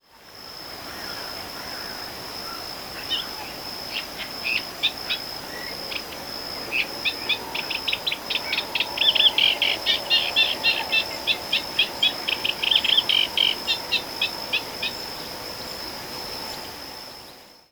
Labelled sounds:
Great Reed Warbler (Acrocephalus arundinaceus)
- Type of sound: call, song
- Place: Marjal dels Moros (Sagunt), Valencia, Comunidad Valenciana, Spain
- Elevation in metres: 0
- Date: 2020-06-18 07:05